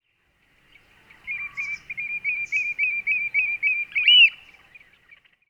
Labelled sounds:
Common Redshank (Tringa totanus)
- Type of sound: call
- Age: adult
- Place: Fjerritslev, Jammerbugt Municipality, North Denmark Region, Denmark
- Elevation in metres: 0
- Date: 2023-04-09 09:58